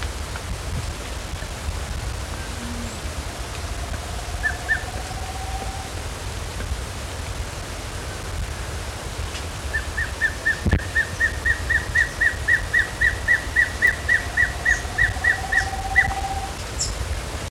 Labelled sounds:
Smoky Bush Tyrant (Myiotheretes fumigatus)
- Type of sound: call